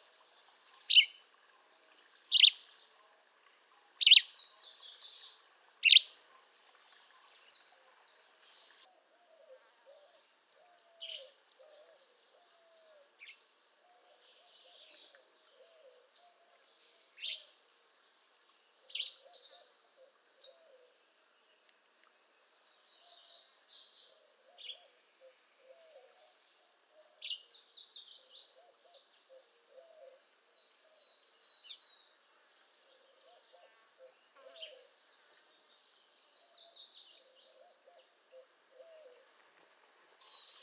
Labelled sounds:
Yellow-green Vireo (Vireo flavoviridis)
- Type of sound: song